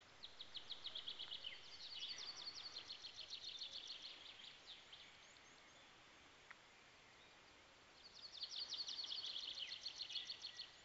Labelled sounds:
Tree Pipit (Anthus trivialis)
- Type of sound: song
- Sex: male
- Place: Gornomariyskiy rayon, Mari El Republic, Russian Federation
- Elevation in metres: 100
- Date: 2013-04-28 05:00